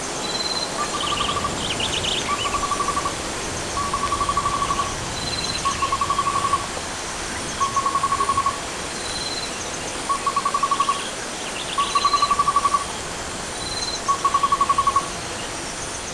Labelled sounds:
Yellow-rumped Tinkerbird (Pogoniulus bilineatus)
- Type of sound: song
- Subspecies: fischeri
- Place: Unguja Ukuu (western part of Jozani NP_rarely visited_includes birds from just outside the forest), Tanzania
- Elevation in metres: 35
- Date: 2021-01-29 13:22